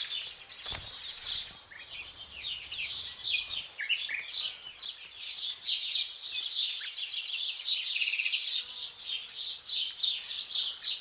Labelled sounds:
House Sparrow (Passer domesticus)